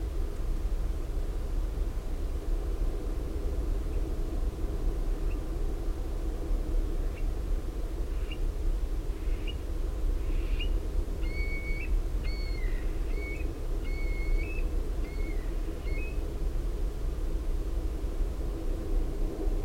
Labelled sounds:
Eurasian Stone-curlew (Burhinus oedicnemus)
- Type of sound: nocturnal flight call